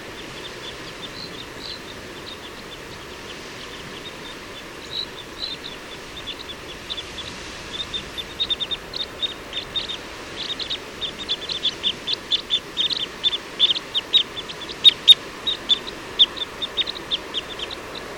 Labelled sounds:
Parrot Crossbill (Loxia pytyopsittacus)
- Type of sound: flight call